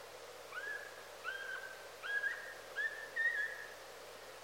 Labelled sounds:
Eurasian Pygmy Owl (Glaucidium passerinum)
- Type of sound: call
- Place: Straumsbukta SNI, Norway
- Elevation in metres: 25
- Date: 2012-11-09 02:30
- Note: Filter 500Hz, Telinga stereo Zoom H4n. Set on long-time recording during night and this was the only sound recorded from this bird during all night